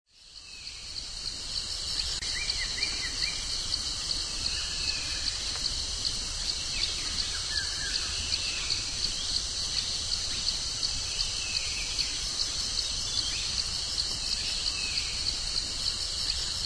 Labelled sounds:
Malabar Woodshrike (Tephrodornis sylvicola)
- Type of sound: call
- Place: Punchavayal - Begur - Wayanad, Kerala, India
- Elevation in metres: 750
- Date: 2015-04-11 08:00